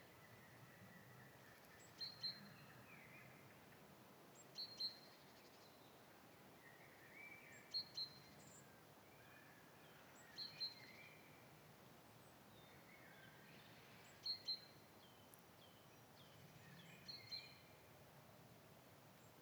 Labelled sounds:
Great Tit (Parus major)
- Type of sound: call